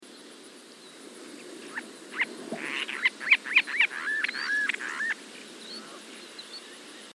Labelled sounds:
Semipalmated Plover (Charadrius semipalmatus)
- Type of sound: call
- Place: Lambert, Tallahatchie County, Mississippi, United States
- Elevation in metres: 40
- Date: 2016-08-14 12:30
- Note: aggressive interaction call. posturing and actively chasing other SEPLs away